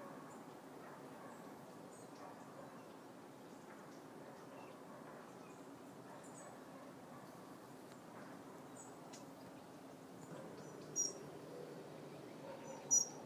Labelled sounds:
Dunnock (Prunella modularis)
- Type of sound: call